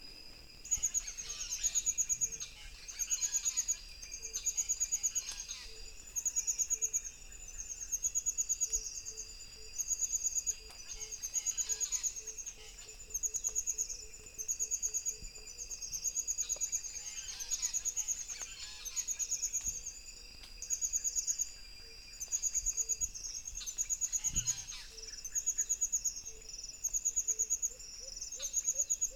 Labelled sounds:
Yellow-mantled Weaver (Ploceus tricolor)
- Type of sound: song
- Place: Adwuofua, Bia West, Western Region, Ghana
- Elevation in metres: 190
- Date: 2001-01-21 12:30
- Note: No modification. The coordinates are far from exact but this was recorded southwest of Adwoafua, where we drove into the managed forest of Bia Tributaries South Reserve on a wide dirt road, entering through Camp 15. The recording was made along the road